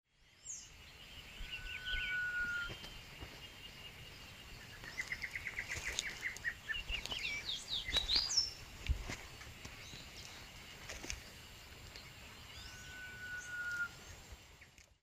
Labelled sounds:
Sunbittern (Eurypyga helias)
- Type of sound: song
- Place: Doverlândia, Doverlândia, Goiás, Brazil
- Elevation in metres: 460
- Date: 2014-11-01 10:00